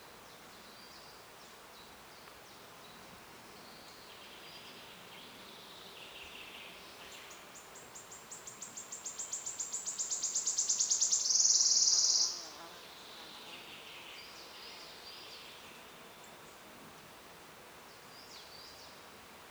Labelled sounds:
Wood Warbler (Phylloscopus sibilatrix)
- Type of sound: song